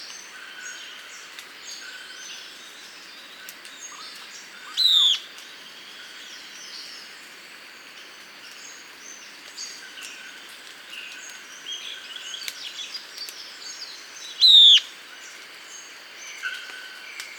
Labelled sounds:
Euler's Flycatcher (Lathrotriccus euleri)
- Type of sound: song